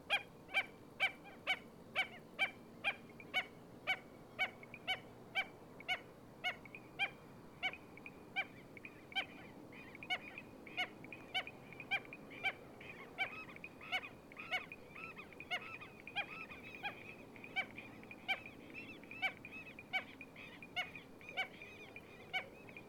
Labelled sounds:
White-backed Stilt (Himantopus melanurus)